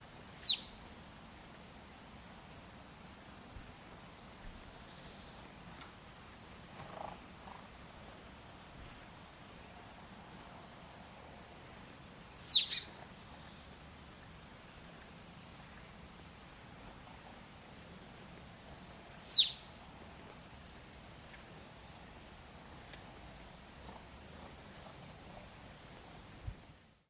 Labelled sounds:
Marsh Tit (Poecile palustris)
- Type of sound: call
- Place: Elva, Nõo Parish, Tartu maakond, Estonia
- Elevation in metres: 60
- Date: 2017-02-11 10:00